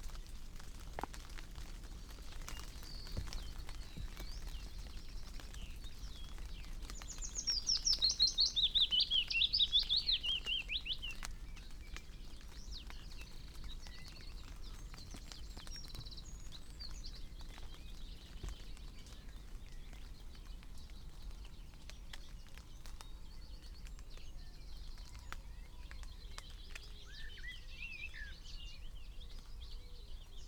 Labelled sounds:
Willow Warbler (Phylloscopus trochilus)
- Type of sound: song